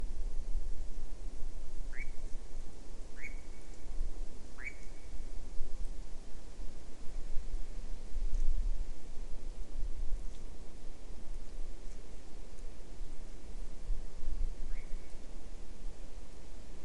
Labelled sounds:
European Nightjar (Caprimulgus europaeus)
- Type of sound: call
- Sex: male
- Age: adult
- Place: Bishops Wood, near Chipnall, Shropshire/Staffordshire, England, United Kingdom
- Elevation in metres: 140
- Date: 2020-06-01 00:00